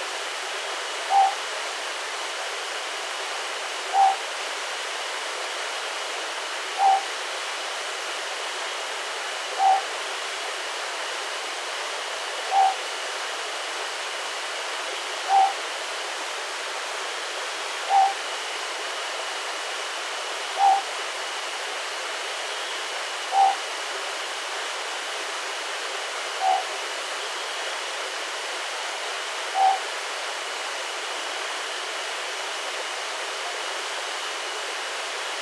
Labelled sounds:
Long-whiskered Owlet (Xenoglaux loweryi)
- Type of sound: song